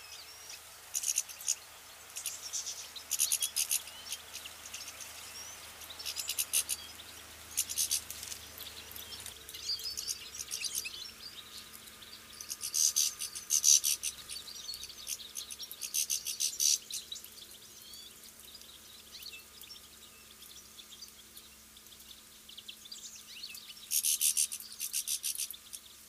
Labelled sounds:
European Goldfinch (Carduelis carduelis)